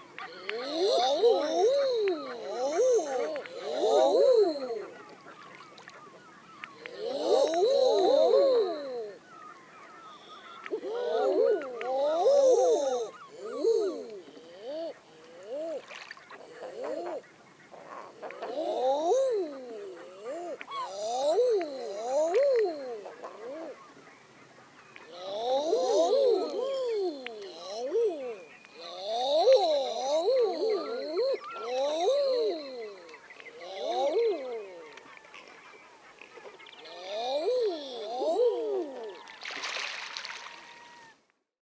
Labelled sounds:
Common Eider (Somateria mollissima)
- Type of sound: song